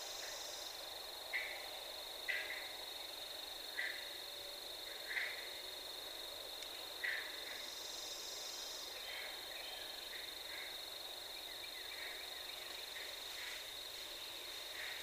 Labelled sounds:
Kentucky Warbler (Geothlypis formosa)
- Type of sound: song